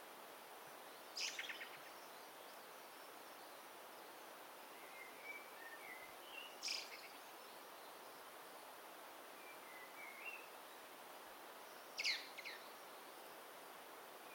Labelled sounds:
Ring Ouzel (Turdus torquatus)
- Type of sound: song